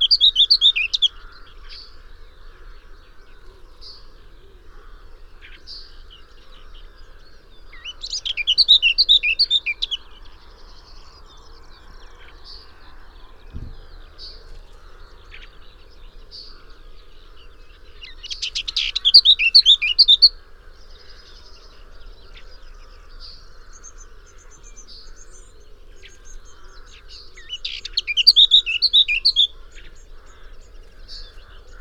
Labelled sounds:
Lesser Whitethroat (Curruca curruca)
- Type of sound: song